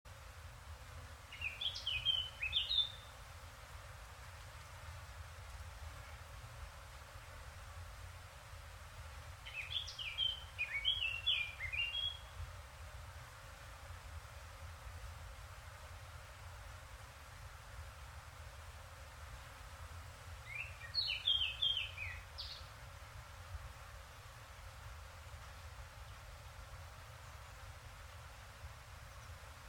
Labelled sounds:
Eurasian Blackcap (Sylvia atricapilla)
- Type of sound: song
- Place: arroyo bejarano, córdoba, andalucía, Spain
- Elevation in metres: 400
- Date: 2017-06-14